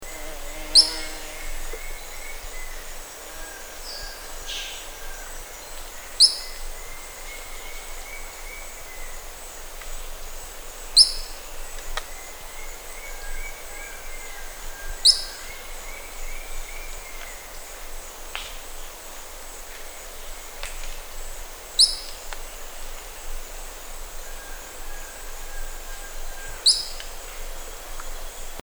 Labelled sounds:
Short-tailed Pygmy Tyrant (Myiornis ecaudatus)
- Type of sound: chamado
- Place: Abunã - Transecto 10 - MD, Porto Velho-RO, Rondônia, Brazil
- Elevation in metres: 105
- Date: 2015-11-03 08:30